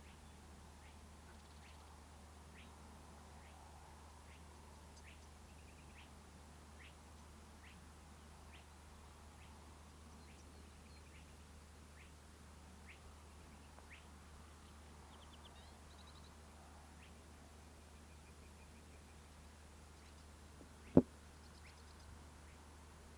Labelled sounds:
Spotted Crake (Porzana porzana)
- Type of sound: song